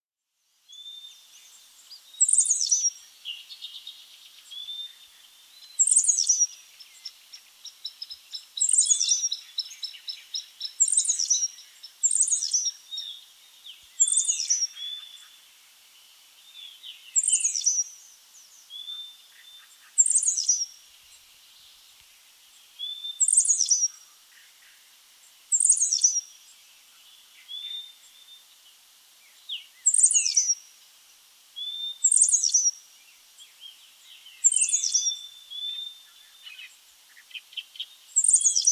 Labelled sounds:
Dull-colored Grassquit (Asemospiza obscura)
- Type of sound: song
- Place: Balsas area, Amazonas, Peru
- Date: 2008-01-08 07:50
- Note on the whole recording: ID certainty 100%. (Archiv. tape 527 side A track 129 seq. A)